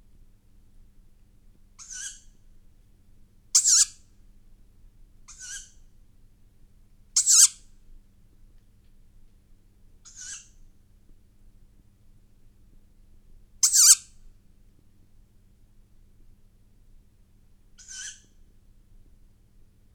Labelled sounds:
Tawny Owl (Strix aluco)
- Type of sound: call